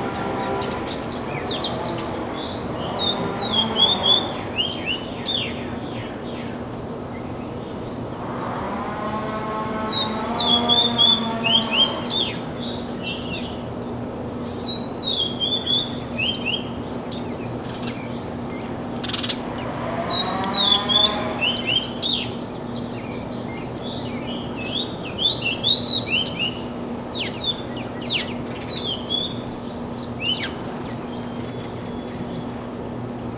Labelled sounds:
Red Fox Sparrow (Passerella iliaca)